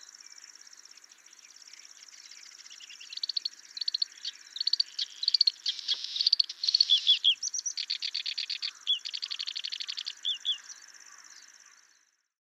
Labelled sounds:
Black-browed Reed Warbler (Acrocephalus bistrigiceps)
- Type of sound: song